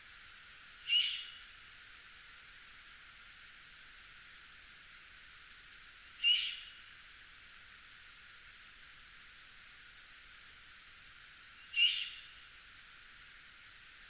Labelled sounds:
Eurasian Eagle-Owl (Bubo bubo)
- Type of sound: Call from juvenile